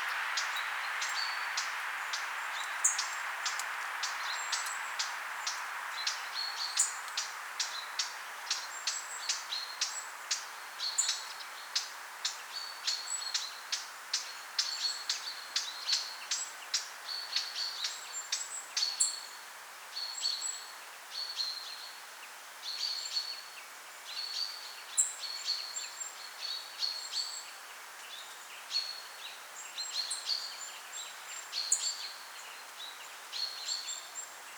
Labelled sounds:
Song Thrush (Turdus philomelos)
- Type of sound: flight call